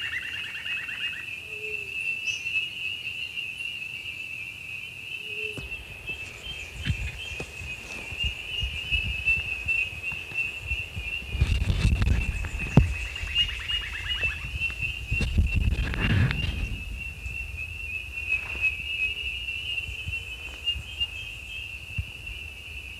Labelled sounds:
Black-banded Woodcreeper (Dendrocolaptes picumnus)
- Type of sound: song